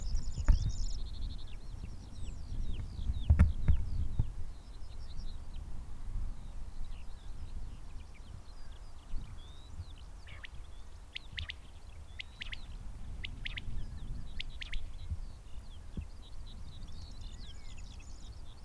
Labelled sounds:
Common Quail (Coturnix coturnix)
- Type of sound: song
- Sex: male
- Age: adult
- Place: Great Britain (near Southill), Central Bedfordshire, England, United Kingdom
- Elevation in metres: 40
- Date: 2020-05-08 11:00
- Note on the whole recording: Not the precise location